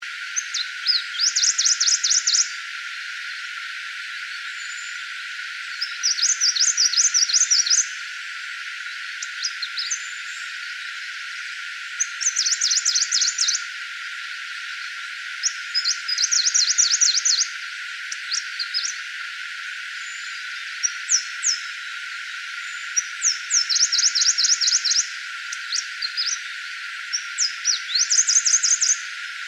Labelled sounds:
Claudia's Leaf Warbler (Phylloscopus claudiae)
- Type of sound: song
- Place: Labahe National Nature Reserve, China
- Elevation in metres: 2500
- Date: 2012-06-06 05:40
- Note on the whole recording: Same individual as on XC111025